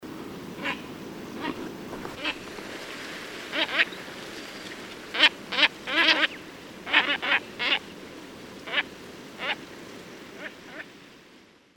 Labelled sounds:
White-faced Ibis (Plegadis chihi)
- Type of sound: flight call
- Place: Aquidauana, MS. Fazenda Aguapé, Brazil
- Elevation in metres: 128
- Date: 2004-07-17 10:16
- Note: Flooded area in cerrado. Sounds of a flock taking flight